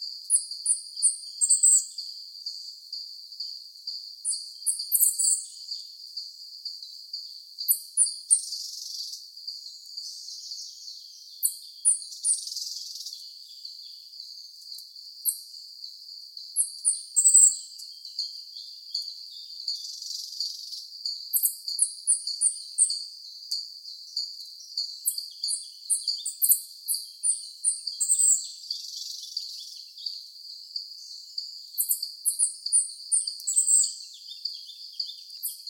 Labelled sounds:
Madagascar Yellowbrow (Crossleyia xanthophrys)
- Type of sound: song
- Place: Vohiparara trail, Ranomafana NP, Fianarantsoa Prov., Madagascar
- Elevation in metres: 1100
- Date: 2017-11-30 09:00